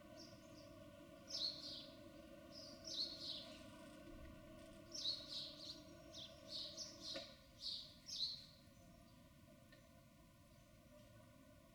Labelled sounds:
House Sparrow (Passer domesticus)